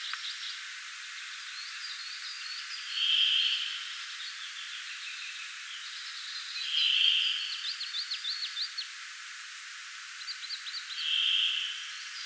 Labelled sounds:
Brambling (Fringilla montifringilla)
- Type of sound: call